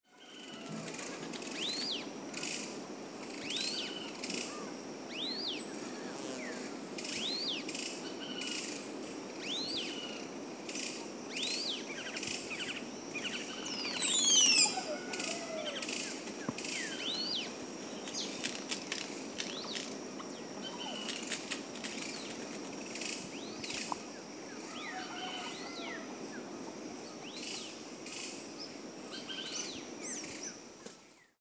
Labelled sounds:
Long-tailed Tyrant (Colonia colonus)
- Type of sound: song
- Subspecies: fuscicapillus
- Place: ACM Riberas del Zamora, Limón Indanza, Morona Santiago, Ecuador
- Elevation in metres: 650
- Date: 2014-01-21 10:00